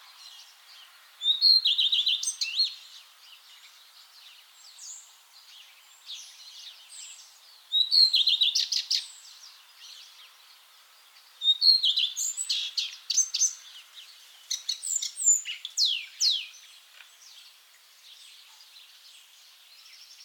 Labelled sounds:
Common Redstart (Phoenicurus phoenicurus)